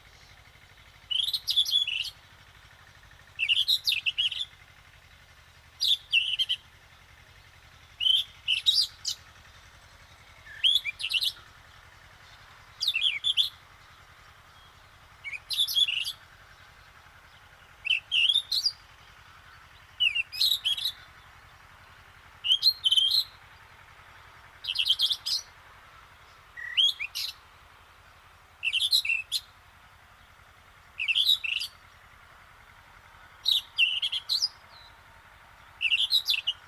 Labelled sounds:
Rufous-tailed Scrub Robin (Cercotrichas galactotes)